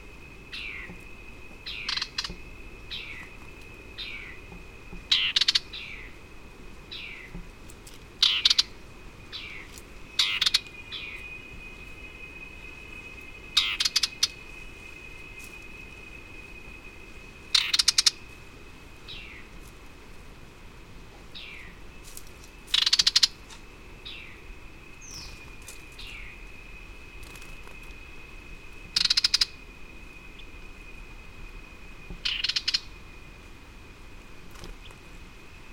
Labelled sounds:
Moustached Wren (Pheugopedius genibarbis)
- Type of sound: call